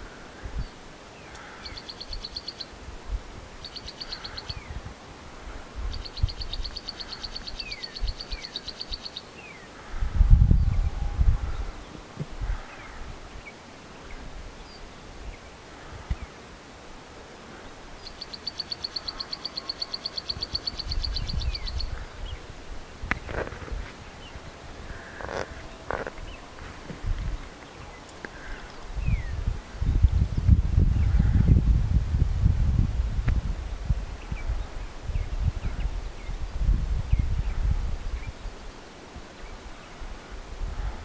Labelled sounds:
Karoo Prinia (Prinia maculosa)
- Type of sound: call